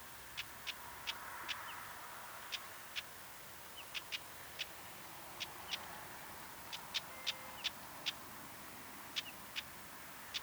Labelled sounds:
Booted Warbler (Iduna caligata)